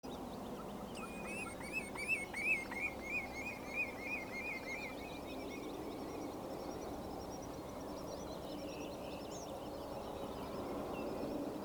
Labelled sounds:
Common Redshank (Tringa totanus)
- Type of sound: song
- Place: Petropavlovo, Kilemarskiy Rayon, Respublika Mariy El, Russian Federation
- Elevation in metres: 90
- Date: 2019-05-05 06:30